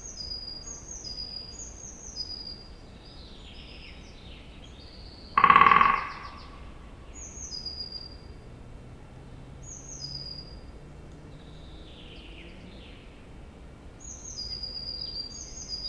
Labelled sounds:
Great Spotted Woodpecker (Dendrocopos major)
- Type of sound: drumming